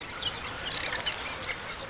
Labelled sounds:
Baillon's Crake (Zapornia pusilla)
- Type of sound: song
- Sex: male
- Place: Poretskiy rayon, Chuvashia, Russian Federation
- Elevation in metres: 80
- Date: 2013-04-21 07:00